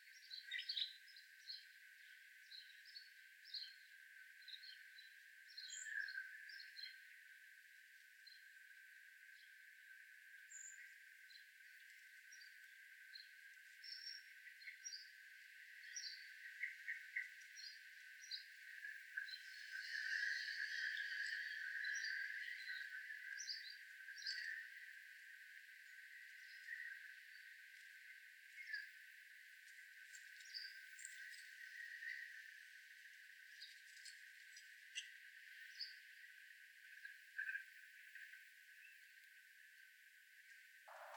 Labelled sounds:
Eurasian Tree Sparrow (Passer montanus)
- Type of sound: song